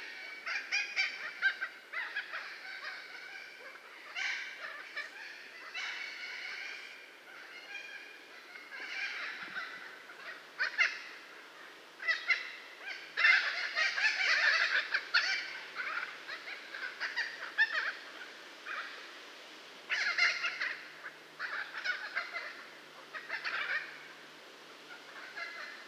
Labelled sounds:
Thick-billed Parrot (Rhynchopsitta pachyrhyncha)
- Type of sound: call